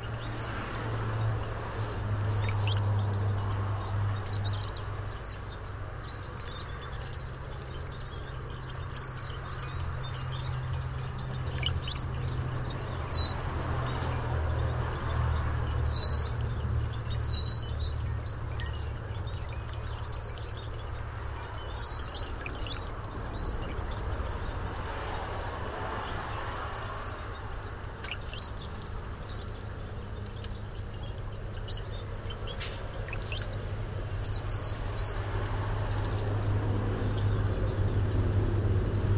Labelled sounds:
Bronzed Cowbird (Molothrus aeneus)
- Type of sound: call